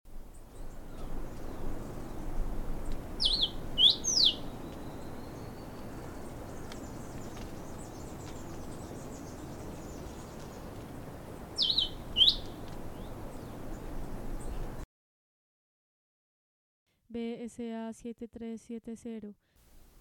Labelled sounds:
Slaty Brushfinch (Atlapetes schistaceus)
- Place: La Cristalina, Colombia
- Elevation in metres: 3300
- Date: 2002-02-19